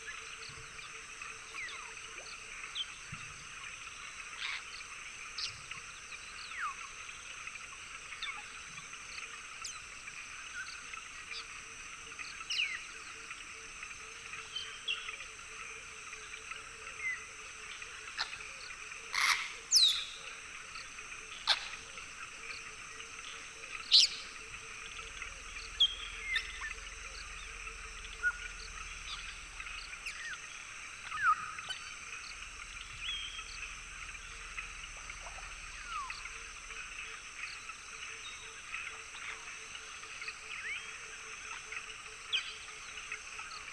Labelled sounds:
Grey Parrot (Psittacus erithacus)
- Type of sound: flight call
- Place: Mbomo, Cuvette-Ouest, Congo (Brazzaville)
- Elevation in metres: 360
- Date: 2019-09-01 16:00
- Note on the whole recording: recording was not modified in any way. sex is not known